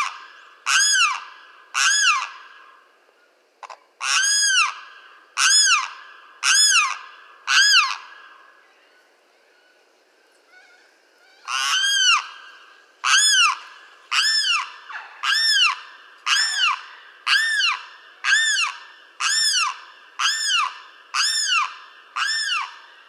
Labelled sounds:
Limpkin (Aramus guarauna)
- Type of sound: call